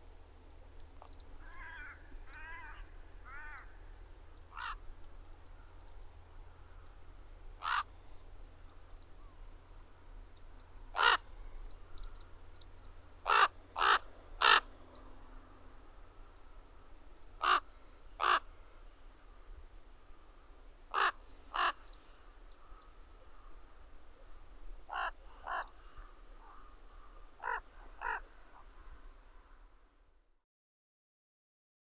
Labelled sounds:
Northern Raven (Corvus corax)